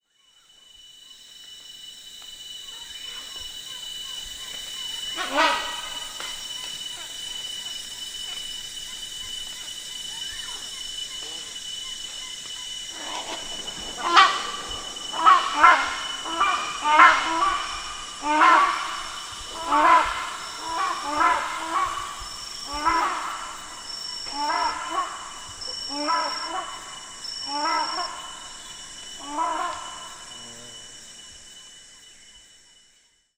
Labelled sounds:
Rhinoceros Hornbill (Buceros rhinoceros)
- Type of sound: call
- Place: Danum Valley, Sabah, Borneo, Malaysia
- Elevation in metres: 300